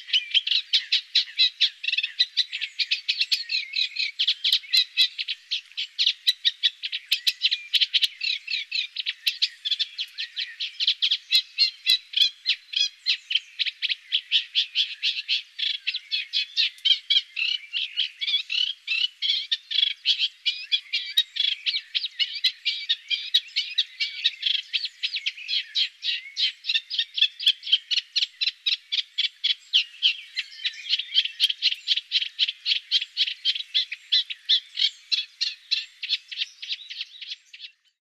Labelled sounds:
Eurasian Reed Warbler (Acrocephalus scirpaceus)
- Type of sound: song